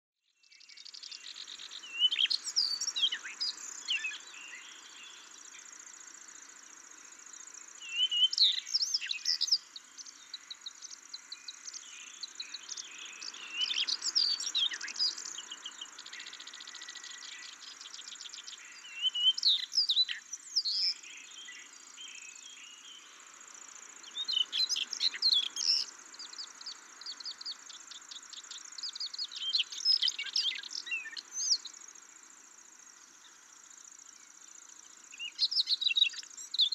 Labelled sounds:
Siberian Rubythroat (Calliope calliope)
- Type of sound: song
- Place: Kiritappu area, Hokkaido, Japan
- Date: 2015-06-03 5:00